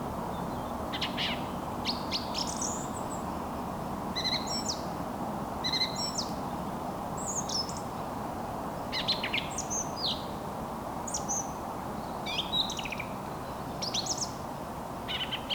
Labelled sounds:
Song Thrush (Turdus philomelos)
- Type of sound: song